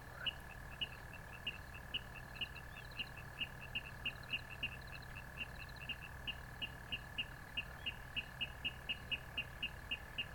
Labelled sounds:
Water Rail (Rallus aquaticus)
- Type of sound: song